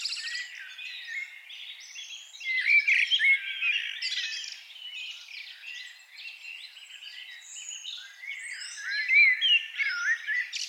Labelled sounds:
Common Blackbird (Turdus merula)
- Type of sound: song